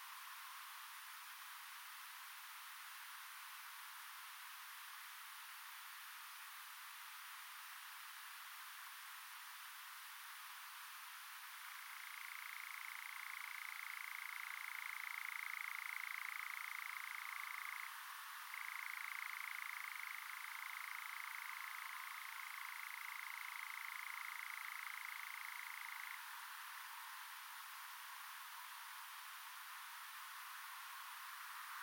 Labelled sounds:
European Nightjar (Caprimulgus europaeus)
- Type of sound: song